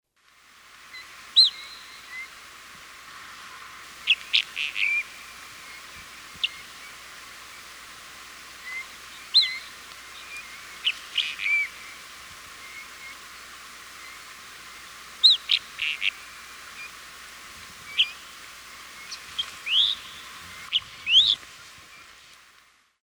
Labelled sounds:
Red-rumped Bush Tyrant (Cnemarchus erythropygius)
- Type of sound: call
- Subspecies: erythropygius
- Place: Napo: N of Papallacta, Ecuador
- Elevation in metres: 4000